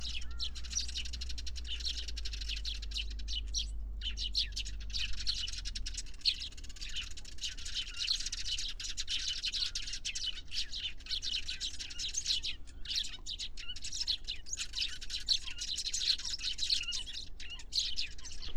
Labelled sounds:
Eurasian Tree Sparrow (Passer montanus)
- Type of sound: call
- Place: Högönö-Taranaiin-Hüree, Rashaant, Bulgan, Mongolia
- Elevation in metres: 1300
- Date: 2023-06-01 16:34
- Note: Colony in an active Upland Buzzard (Buteo hemilasius) nest